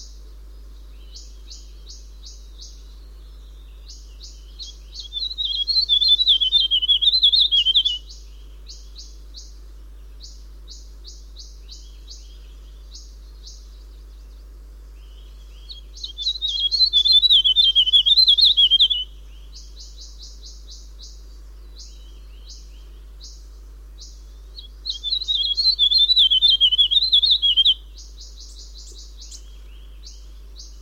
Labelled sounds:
Slaty-backed Flycatcher (Ficedula erithacus)
- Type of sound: song